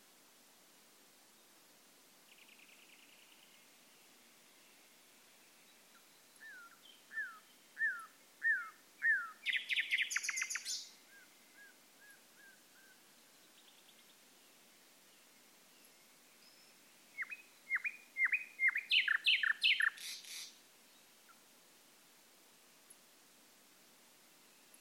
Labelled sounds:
Common Nightingale (Luscinia megarhynchos)
- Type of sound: song